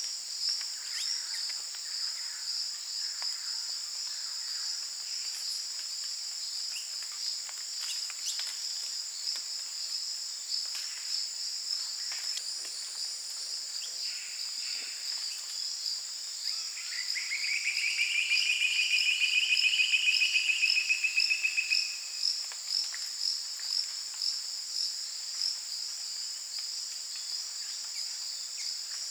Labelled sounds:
Point-tailed Palmcreeper (Berlepschia rikeri)
- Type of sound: song